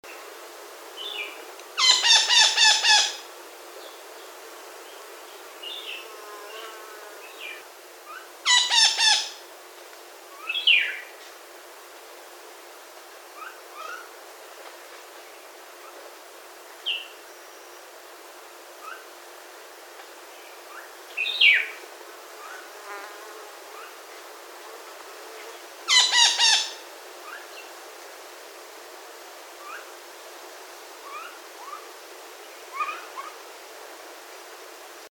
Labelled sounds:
Echo Parakeet (Psittacula eques)
- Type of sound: call
- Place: Maccabe Ridge, Brise Fer Rd, Mauritius
- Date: 1995-09-27